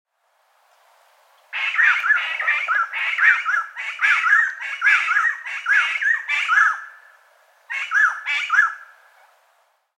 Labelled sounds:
Bearded Wood Partridge (Dendrortyx barbatus)
- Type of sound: call
- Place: Sierra de Ocotitlan, Mexico
- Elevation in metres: 1180
- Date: 2016-03-01 14:30
- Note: Two (+?) birds (male/female?) on each side of the microphone and within 15 feet. Moves silently and impossible to see